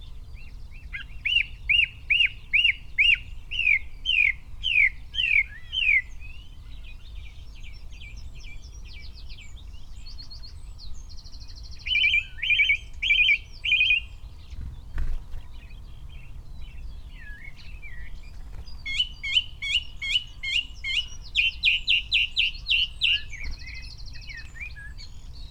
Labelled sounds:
Song Thrush (Turdus philomelos)
- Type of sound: song